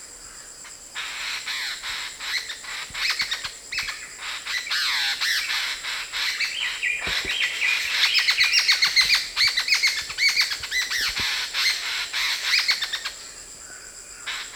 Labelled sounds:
Jungle Babbler (Argya striata)
- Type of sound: call